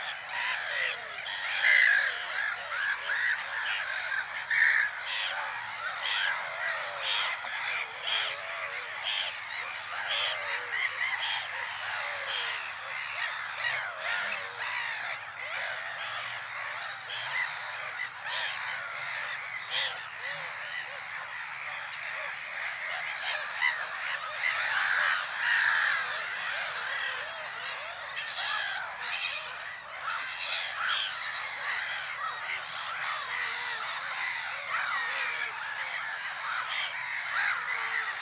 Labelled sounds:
Black-headed Gull (Chroicocephalus ridibundus)